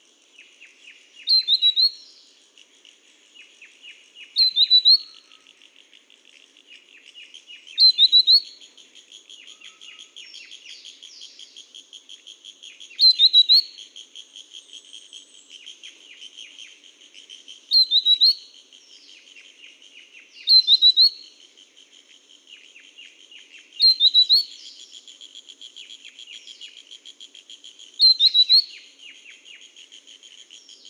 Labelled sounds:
Grey-headed Canary-flycatcher (Culicicapa ceylonensis)
- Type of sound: song